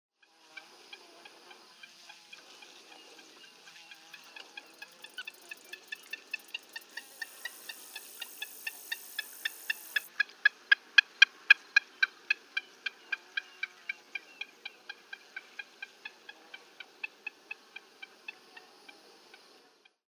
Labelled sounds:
Black-necked Stilt (Himantopus mexicanus)
- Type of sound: flight call
- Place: Biolab Road, Canaveral National Seashore, Brevard County, Florida, United States
- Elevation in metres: 0
- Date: 2013-07-20 08:39